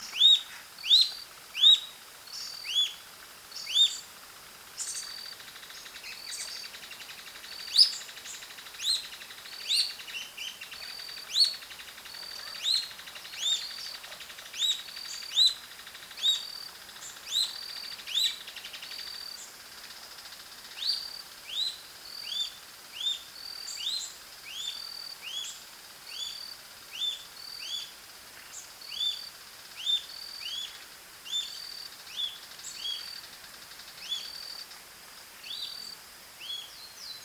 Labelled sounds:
Olivaceous Woodcreeper (Sittasomus griseicapillus)
- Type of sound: call, song
- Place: Doutor Pedrinho, Doutor Pedrinho, Santa Catarina, Brazil
- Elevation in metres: 500
- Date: 2015-08-17 15:15